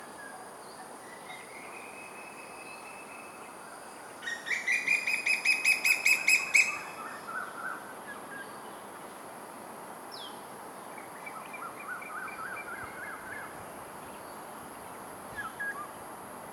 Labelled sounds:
Asian Koel (Eudynamys scolopaceus)
- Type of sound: call, song
- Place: Jurong Lake Gardens, Singapore
- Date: 2021-10-11 08:47